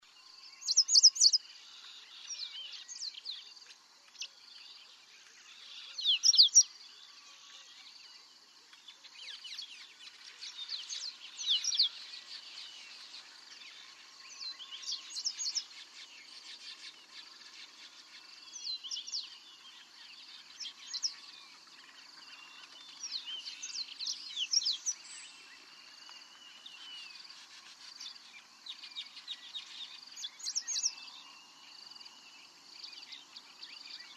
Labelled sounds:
Yellow-fronted Canary (Crithagra mozambica)
- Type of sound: song
- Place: Muzi Pan, Kwazulu-Natal, South Africa
- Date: 2014-11-03 07:00